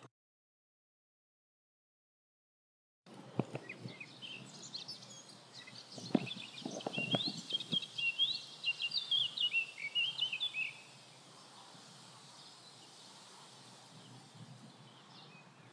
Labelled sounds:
Eurasian Blackcap (Sylvia atricapilla)
- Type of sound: song